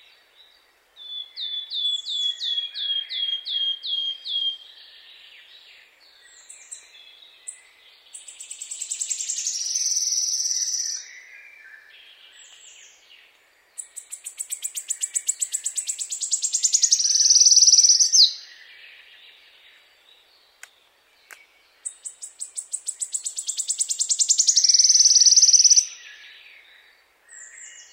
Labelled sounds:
Wood Warbler (Phylloscopus sibilatrix)
- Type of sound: song